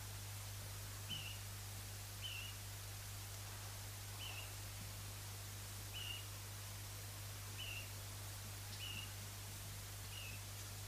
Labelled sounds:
Sandwich Tern (Thalasseus sandvicensis)
- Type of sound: nocturnal flight call
- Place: Pléhédel, Côtes-d'Armor, Bretagne, France
- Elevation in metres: 90
- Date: 2020-09-01 00:00